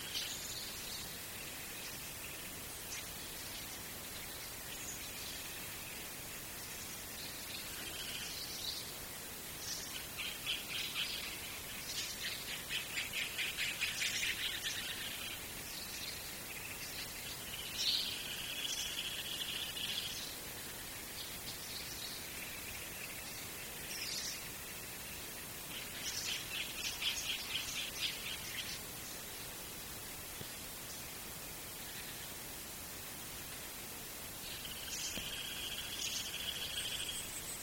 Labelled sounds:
Buff-necked Woodpecker (Meiglyptes tukki)
- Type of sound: call, song
- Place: Way Kambas NP, Lampung, Sumatra, Indonesia
- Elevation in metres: 30
- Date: 2015-03-07 17:30